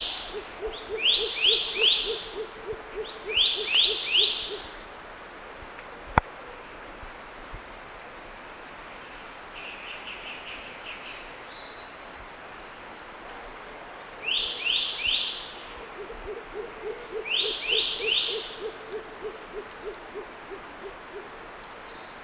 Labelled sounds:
Sula Fruit Dove (Ptilinopus mangoliensis)
- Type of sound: call
- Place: North Taliabu, Kepulauan Sula, North Maluku, Indonesia
- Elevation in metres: 500
- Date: 2013-12-14 14:00
- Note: Slight noise removal. Duet between two birds